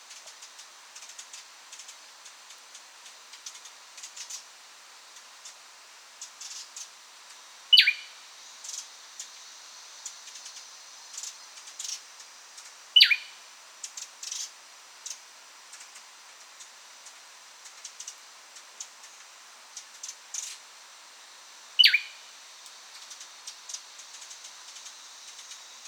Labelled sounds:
Riverside Wren (Cantorchilus semibadius)